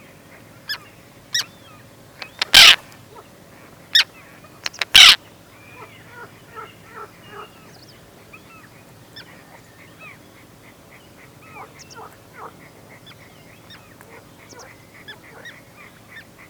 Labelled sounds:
Common Tern (Sterna hirundo)